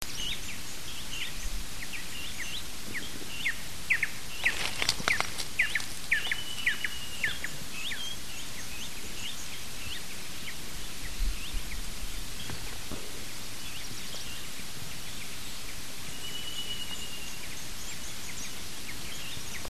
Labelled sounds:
Barred Parakeet (Bolborhynchus lineola)
- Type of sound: flight call
- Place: Lepipuerto, Serrania de los Yariguies, Colombia
- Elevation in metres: 2900